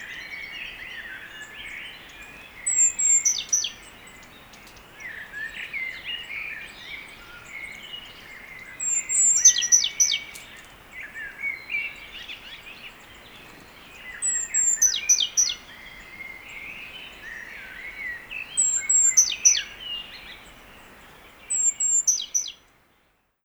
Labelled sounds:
Great Tit (Parus major)
- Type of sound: call